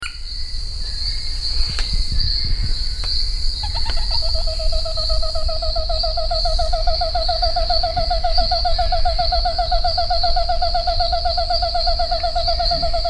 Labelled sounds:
Slaty Bristlefront (Merulaxis ater)
- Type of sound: call
- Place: Alto Ribeira State Park (PETAR), São Paulo State, Brazil
- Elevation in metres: 600
- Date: 2008-10-30